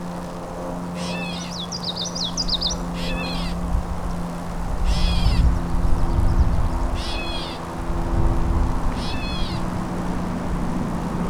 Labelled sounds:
Common Yellowthroat (Geothlypis trichas)
- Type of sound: song